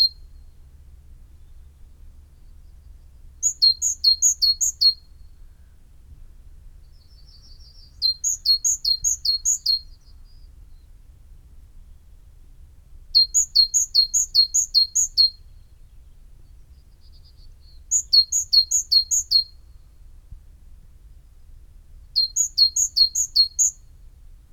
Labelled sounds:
Great Tit (Parus major)
- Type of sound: song